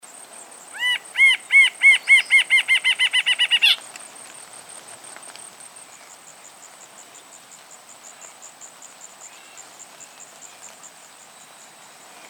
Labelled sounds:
Rufous-winged Antshrike (Thamnophilus torquatus)
- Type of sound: song
- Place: Correntina, BA, Brazil
- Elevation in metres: 450
- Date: 2002-02-07 17:10
- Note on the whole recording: Cerrado. Male